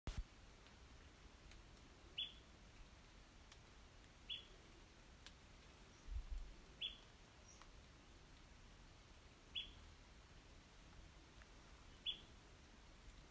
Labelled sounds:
Pale-edged Flycatcher (Myiarchus cephalotes)
- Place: Los Encuentros, Yantzaza, Provincia de Zamora Chinchipe, Ecuador
- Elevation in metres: 1550
- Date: 2021-02-16 09:00